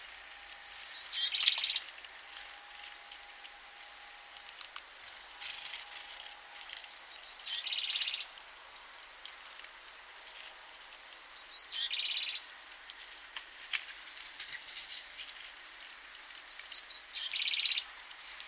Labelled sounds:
Willow Tit (Poecile montanus)
- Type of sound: song, abberant song
- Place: Straumsbukta SNI, Norway
- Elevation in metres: 10
- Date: 2013-10-19 08:00